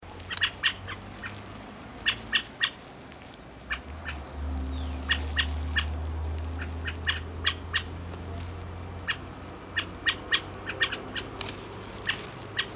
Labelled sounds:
Great Thrush (Turdus fuscater)
- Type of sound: call
- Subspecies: gigas
- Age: adult
- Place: Cajicá, Cajicá, Cundinamarca, Colombia
- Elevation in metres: 2600
- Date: 2020-07-20 11:00